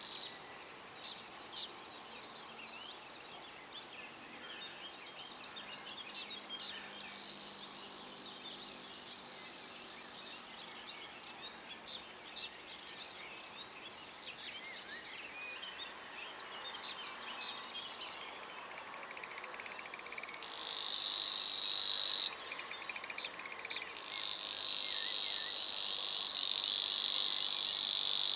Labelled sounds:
Savi's Warbler (Locustella luscinioides)